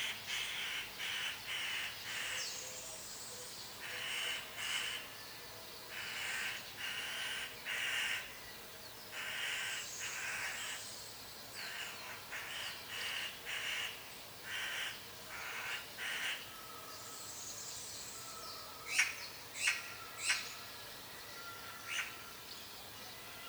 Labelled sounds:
Eurasian Magpie (Pica pica)
- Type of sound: call